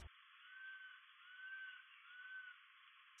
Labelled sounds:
Fasciated Antshrike (Cymbilaimus lineatus)
- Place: Pipeline road, Panama
- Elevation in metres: 50
- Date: 2019-12-29 08:30
- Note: Song extracted from a soundscape recording at the Pipeline Road in Gamboa. Three identical, slow syllables